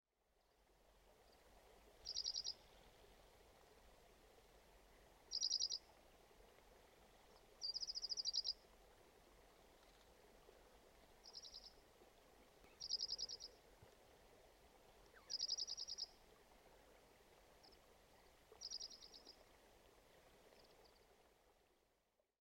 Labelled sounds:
Brown Accentor (Prunella fulvescens)
- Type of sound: call
- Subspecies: dahurica
- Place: Deluun, Bayan-Ölgii, Mongolia
- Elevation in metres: 3000
- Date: 2022-09-01 07:00